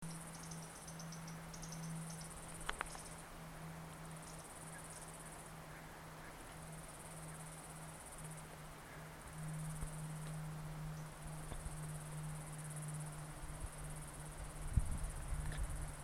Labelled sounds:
Amethyst-throated Mountaingem (Lampornis amethystinus)
- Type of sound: flight call
- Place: Reserva Biológica Volcán Pacayita, Departamento de Lempira, Honduras
- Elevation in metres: 2100
- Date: 2017-09-04 12:00
- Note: A duplicate of this cut was uploaded to Macaulay Library